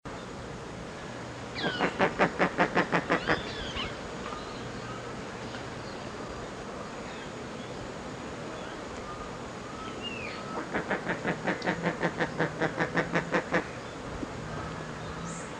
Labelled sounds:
Roseate Spoonbill (Platalea ajaja)
- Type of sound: call
- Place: Rio Pixaim, Poconé, Mato Grosso, Brazil
- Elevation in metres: 120
- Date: 2004-07-10 10:45
- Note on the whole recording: DCB 477-13A